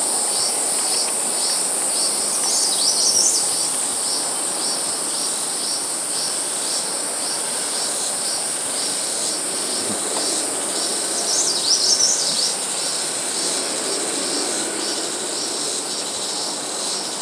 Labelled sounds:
Blyth's Leaf Warbler (Phylloscopus reguloides)
- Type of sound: song
- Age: adult
- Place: Ang Ka Summit Trail, Doi Inthanon National Park, Thailand
- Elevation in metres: 2500
- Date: 2024-02-27 06:30